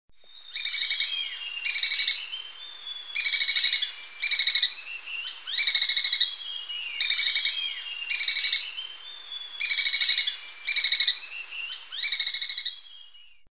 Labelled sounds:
Spillmann's Tapaculo (Scytalopus spillmanni)
- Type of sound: alarm call
- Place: Pichincha: Tandayapa ridge 3 km SSW Tandayapa, Ecuador
- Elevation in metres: 2300